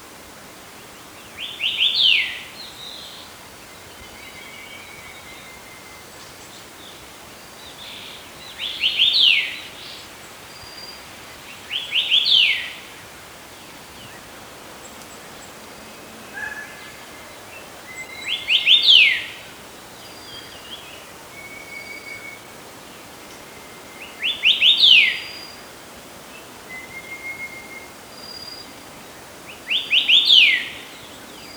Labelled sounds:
White-eared Sibia (Heterophasia auricularis)
- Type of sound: song